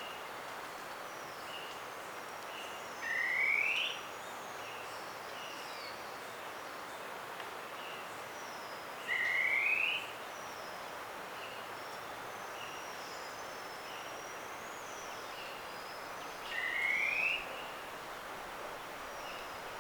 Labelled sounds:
Streaked Wren-Babbler (Gypsophila brevicaudata)